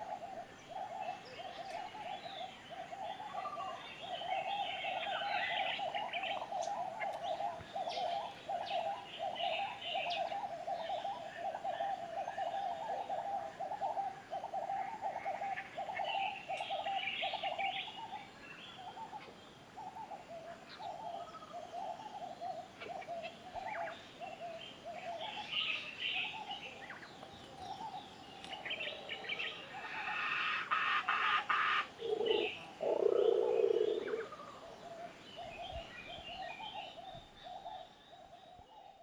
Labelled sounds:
White-backed Night Heron (Gorsachius leuconotus)
- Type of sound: song